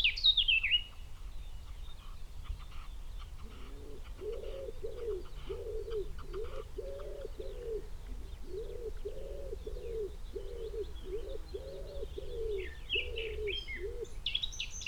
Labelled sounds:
Eurasian Blackcap (Sylvia atricapilla)
- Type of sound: song